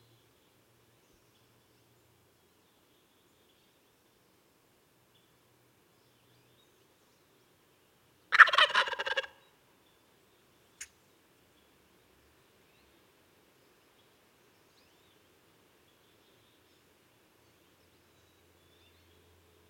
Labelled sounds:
Wild Turkey (Meleagris gallopavo)
- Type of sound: song